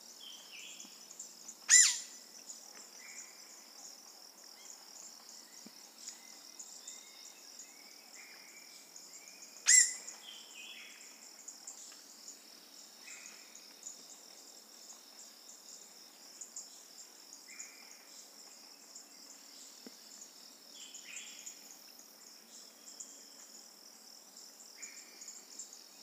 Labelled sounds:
Black-throated Grosbeak (Saltator fuliginosus)
- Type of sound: call